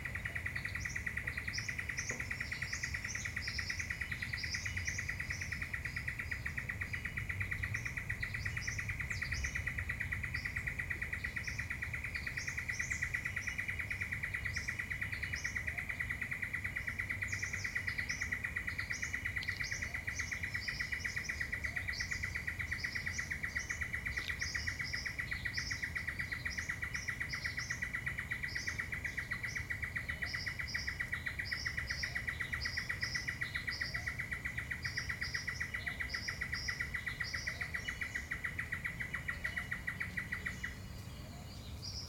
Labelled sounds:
Lewin's Honeyeater (Meliphaga lewinii)